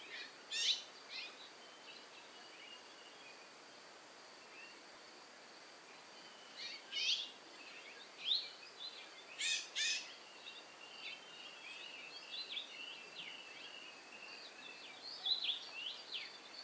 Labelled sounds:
Common Rosefinch (Carpodacus erythrinus)
- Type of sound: call
- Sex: female, male
- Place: Mścichy, Gmina Radziłów, grajewski, podlaskie, Poland
- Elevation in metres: 100
- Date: 2022-06-05 20:05
- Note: 3 females, 1 male